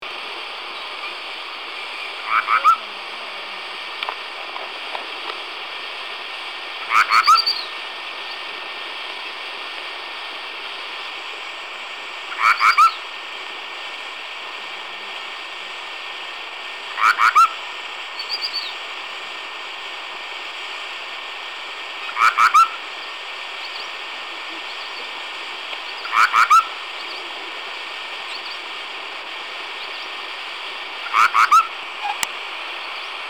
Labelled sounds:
Streak-breasted Scimitar Babbler (Pomatorhinus ruficollis)
- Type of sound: song
- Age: adult
- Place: Falam (near Rihkhawdar), Falam, Chin State, Myanmar
- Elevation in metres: 1000
- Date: 2018-01-27 13:30